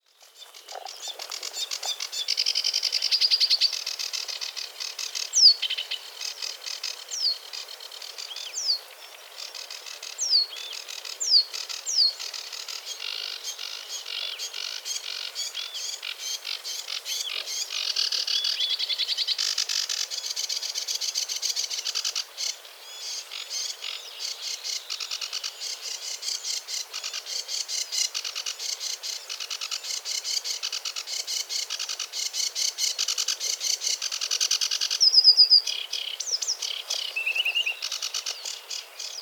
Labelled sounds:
Sedge Warbler (Acrocephalus schoenobaenus)
- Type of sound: song
- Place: Kirkkojärvi, Hamina, Kymenlaakso, Finland
- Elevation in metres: 0
- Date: 2017-05-27 10:53